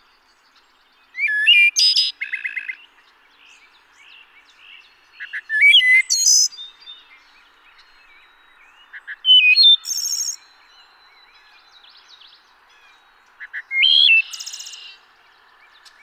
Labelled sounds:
Wood Thrush (Hylocichla mustelina)
- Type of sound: song